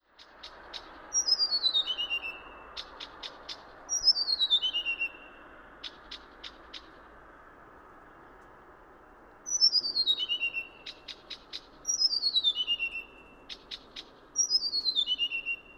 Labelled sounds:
Blyth's Reed Warbler (Acrocephalus dumetorum)
- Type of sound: song
- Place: Ängsbacka, Umeå Municipality, Västerbottens län, Sweden
- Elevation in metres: 0
- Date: 2018-06-21 22:00